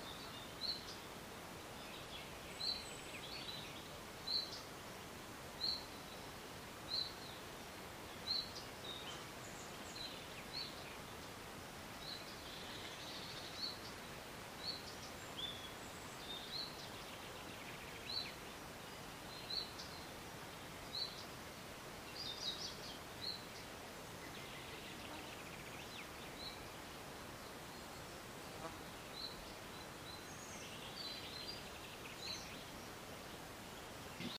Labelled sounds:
Common Redstart (Phoenicurus phoenicurus)
- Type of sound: call